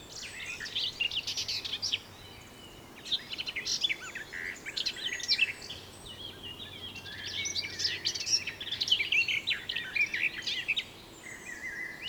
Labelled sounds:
Garden Warbler (Sylvia borin)
- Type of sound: song